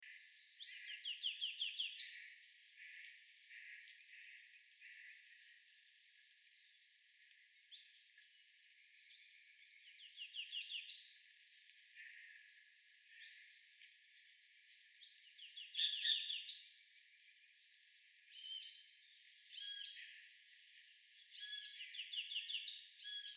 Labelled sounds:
Golden Vireo (Vireo hypochryseus)
- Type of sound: song
- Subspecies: hypochryseus
- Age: adult
- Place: Rancho Tierra Colorada, Mexico
- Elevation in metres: 800
- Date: 2021-09-21 09:00